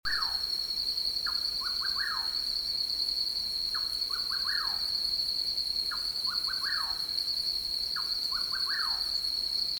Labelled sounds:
Rufous Nightjar (Antrostomus rufus)
- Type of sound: song
- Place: Indaiatuba, State of São Paulo, Brazil
- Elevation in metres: 650
- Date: 2014-11-02 02:15